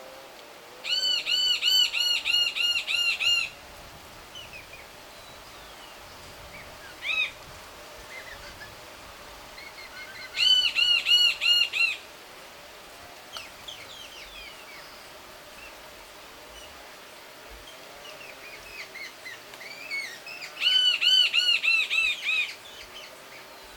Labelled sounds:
Southern Mountain Cacique (Cacicus chrysonotus)